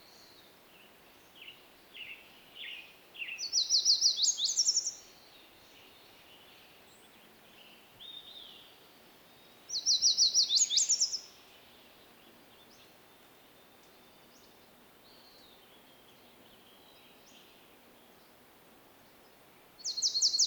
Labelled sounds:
American Yellow Warbler (Setophaga aestiva)
- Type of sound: song